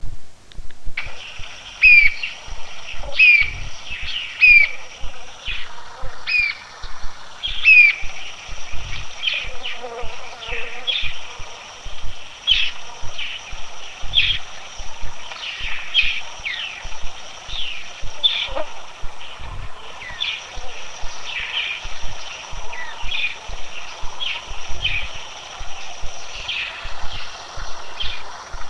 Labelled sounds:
Green-tailed Jacamar (Galbula galbula)
- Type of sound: song
- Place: Caura - Las Trincheras, Venezuela
- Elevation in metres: 150